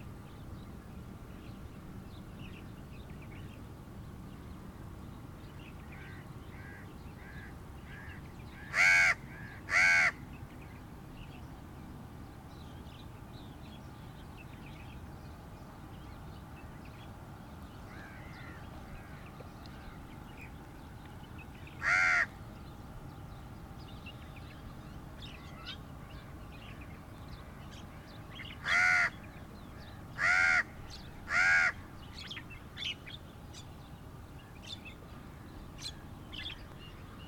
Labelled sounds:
House Crow (Corvus splendens)
- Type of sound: call